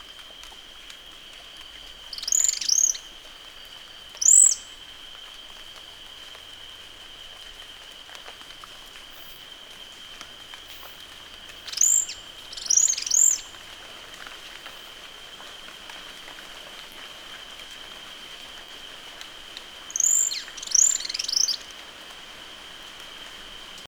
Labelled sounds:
White-bibbed Manakin (Corapipo leucorrhoa)
- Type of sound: lekking